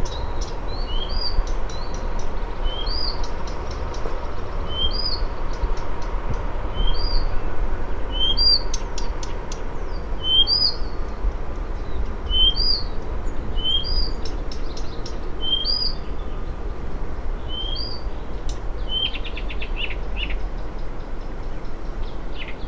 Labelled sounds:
Blyth's Reed Warbler (Acrocephalus dumetorum)
- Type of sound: song